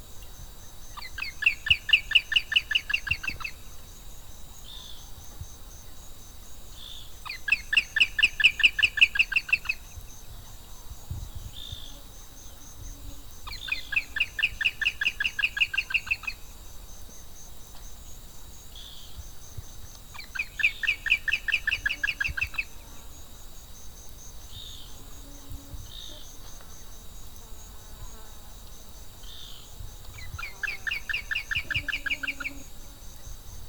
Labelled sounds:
Dusky Antbird (Cercomacroides tyrannina)
- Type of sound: subsong